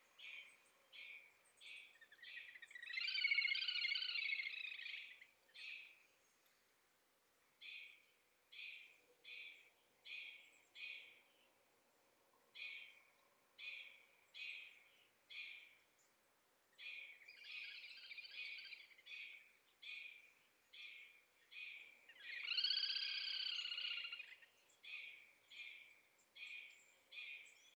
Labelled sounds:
Little Grebe (Tachybaptus ruficollis)
- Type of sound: song